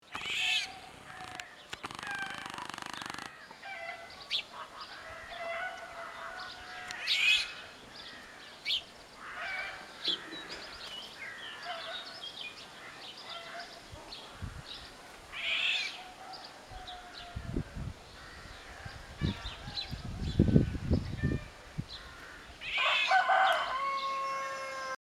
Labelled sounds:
Eurasian Golden Oriole (Oriolus oriolus)
- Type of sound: call
- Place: Toky, Pidvolochys'kyi district, Ternopil's'ka oblast, Ukraine
- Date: 2018-06-13 11:00